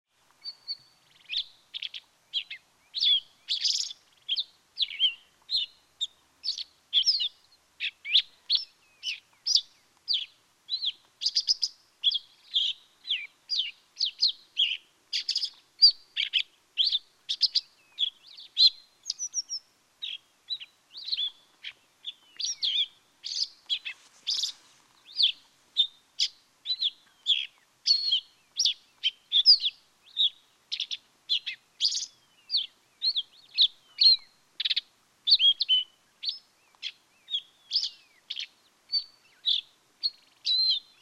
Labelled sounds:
Karoo Scrub Robin (Cercotrichas coryphoeus)
- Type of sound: song
- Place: NE of Calvinia, Northern Cape, South Africa
- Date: 2017-09-20 07:00